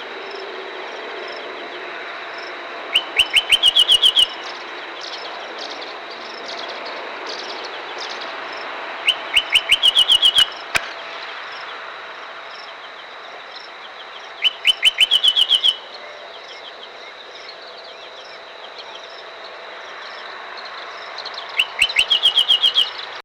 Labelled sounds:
African Yellow Warbler (Iduna natalensis)
- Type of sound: call